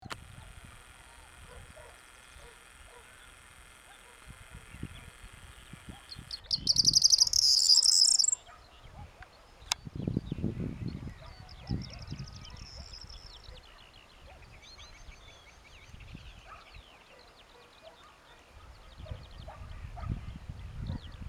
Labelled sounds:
Corn Bunting (Emberiza calandra)
- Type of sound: song
- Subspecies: calandra
- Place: Toky, Pidvolochys'kyi district, Ternopil's'ka oblast, Ukraine
- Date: 2016-04-14 18:01